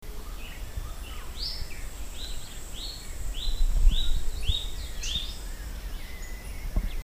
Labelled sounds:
Olivaceous Woodcreeper (Sittasomus griseicapillus)
- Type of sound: call
- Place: Angelina, Santa Catarina, Brazil
- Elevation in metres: 830
- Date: 2010-01-29 17:05